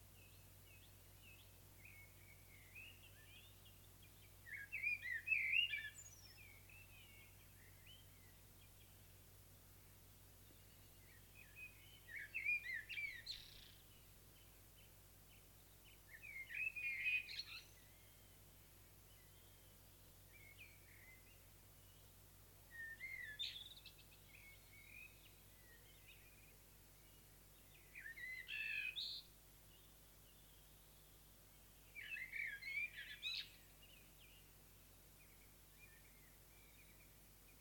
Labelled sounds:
Common Blackbird (Turdus merula)
- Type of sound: dawn song